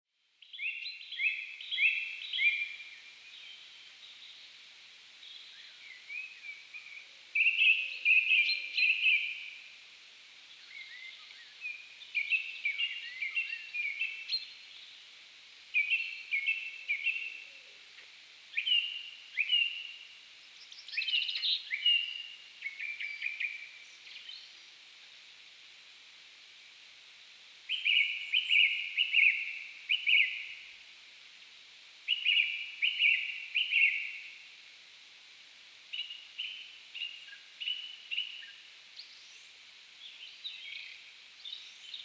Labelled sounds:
Song Thrush (Turdus philomelos)
- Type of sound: song
- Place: Pigna, Provincia di Imperia, Liguria, Italy
- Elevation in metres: 1200
- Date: 2014-03-18 13:14